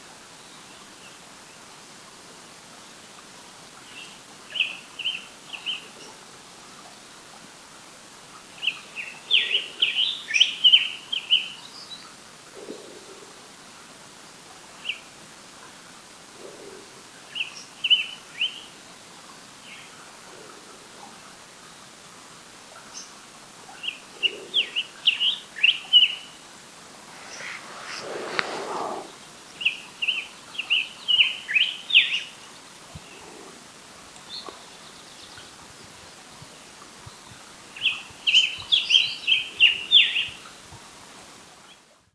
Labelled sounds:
Hepatic Tanager (Piranga hepatica)
- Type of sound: song